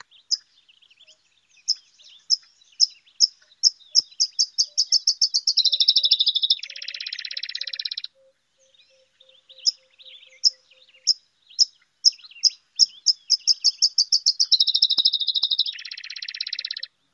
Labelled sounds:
Knysna Warbler (Bradypterus sylvaticus)
- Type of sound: call